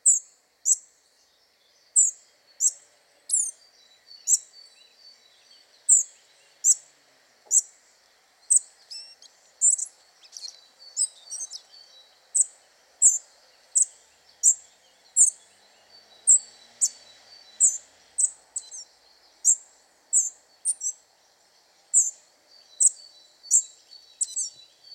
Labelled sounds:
Spotted Flycatcher (Muscicapa striata)
- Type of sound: song